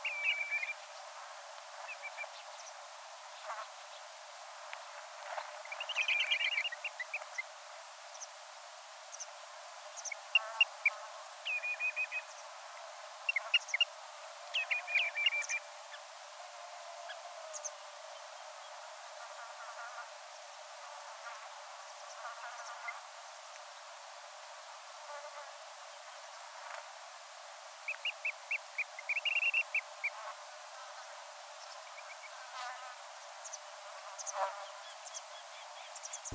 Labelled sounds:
Common Redshank (Tringa totanus)